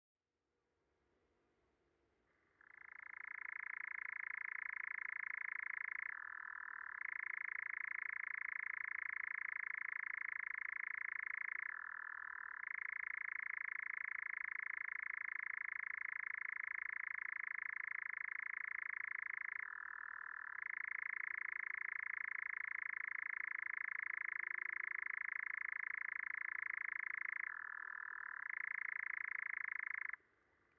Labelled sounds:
European Nightjar (Caprimulgus europaeus)
- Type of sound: song
- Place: Dåvits, Kirkkonummi, Uusimaa, Finland
- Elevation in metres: 20
- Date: 1983-06-15 23:30